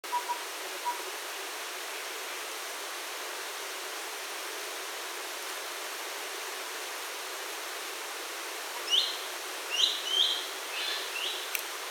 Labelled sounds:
Collared Owlet (Taenioptynx brodiei)
- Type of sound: song
- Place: Doi Pha Hom Pok National Park (near Mon Pin), Fang District, Chiang Mai, Thailand
- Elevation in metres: 1000
- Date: 2019-01-15 06:30